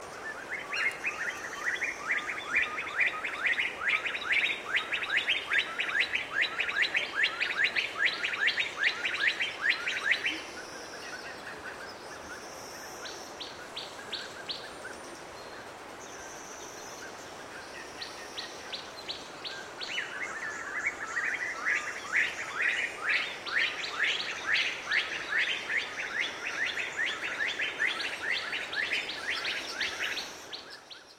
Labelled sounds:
Stone Partridge (Ptilopachus petrosus)
- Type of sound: song
- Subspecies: petrosus
- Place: Karfiguela, Comoé, Burkina Faso
- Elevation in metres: 280
- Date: 2017-07-02 10:30
- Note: Coming from a group of 6 birds foraging among rocks near the Karfiguela Falls